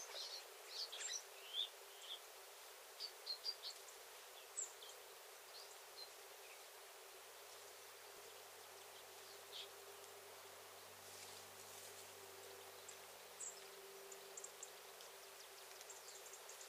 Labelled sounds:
Bluethroat (Luscinia svecica)
- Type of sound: subsong